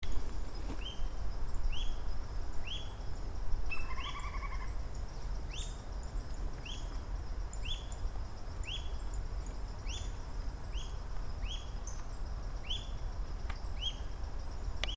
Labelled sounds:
Olivaceous Woodcreeper (Sittasomus griseicapillus)
- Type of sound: song
- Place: Botucatu, São Paulo, Brazil
- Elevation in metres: 850
- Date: 2017-04-28 08:30